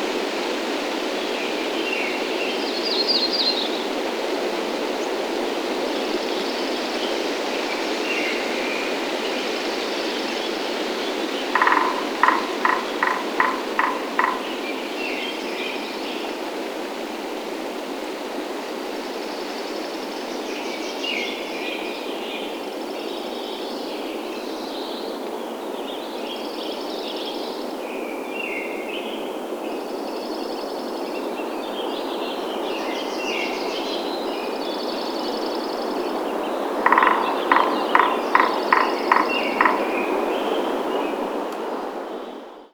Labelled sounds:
Williamson's Sapsucker (Sphyrapicus thyroideus)
- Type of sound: drumming